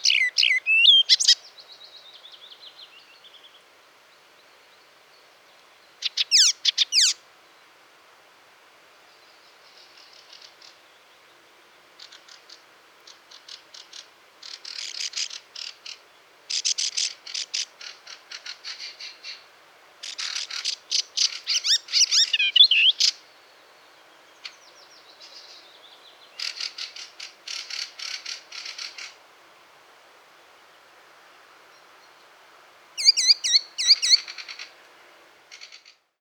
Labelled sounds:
Icterine Warbler (Hippolais icterina)
- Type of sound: song